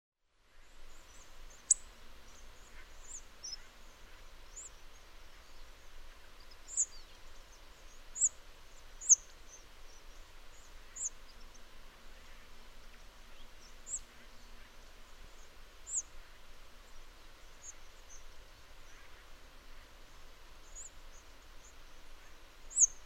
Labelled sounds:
Hawfinch (Coccothraustes coccothraustes)
- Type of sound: call
- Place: Treignes, Namur, Belgium
- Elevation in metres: 280
- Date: 2022-01-24 11:00